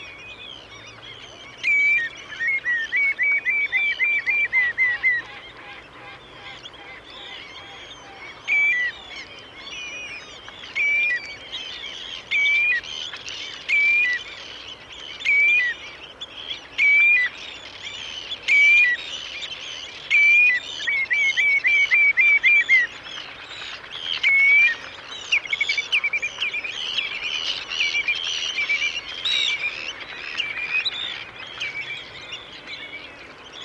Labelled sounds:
Common Redshank (Tringa totanus)
- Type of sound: song
- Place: Straumsbukta, Norway
- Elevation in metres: 1
- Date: 2014-05-23 05:30